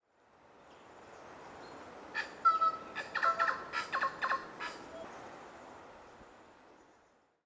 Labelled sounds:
Tui (Prosthemadera novaeseelandiae)
- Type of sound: song
- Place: Hicks Bay, East Cape, Gisborne District, New Zealand
- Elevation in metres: 150
- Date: 2014-01-22 15:00
- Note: Tui, an example of the Tui dialect from Hicks Bay area, on the East Coast of the North Island of New Zealand. This is a less than optimum recording, the bird was a little distant. I'll return to this area again and try and get a better recording